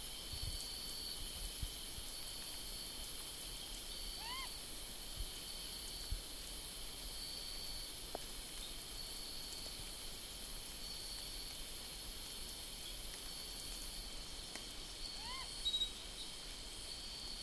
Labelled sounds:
Stygian Owl (Asio stygius)